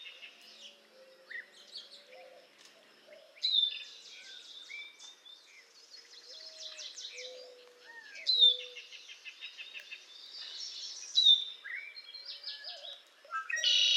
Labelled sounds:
Red-winged Blackbird (Agelaius phoeniceus)